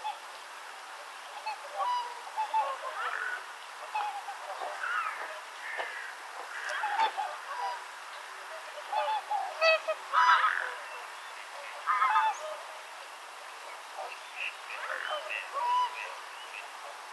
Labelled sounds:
Whooper Swan (Cygnus cygnus)